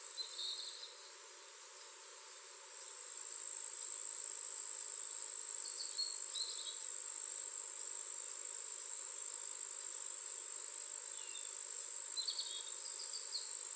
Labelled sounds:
European Robin (Erithacus rubecula)
- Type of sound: song